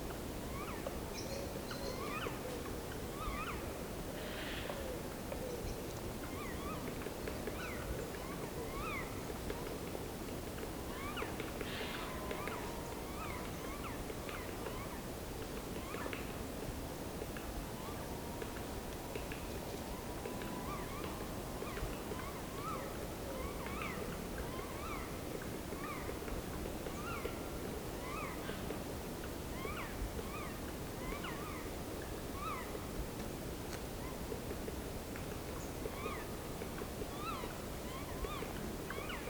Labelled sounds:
Black Woodpecker (Dryocopus martius)